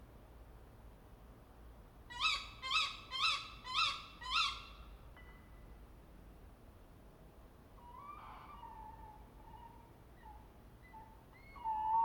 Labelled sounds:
Tawny Owl (Strix aluco)
- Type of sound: call
- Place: Volkspark Schönholzer Heide (near Berlin), Berlin, Germany
- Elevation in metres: 50
- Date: 2020-05-27 01:27
- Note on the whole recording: Calls and hooting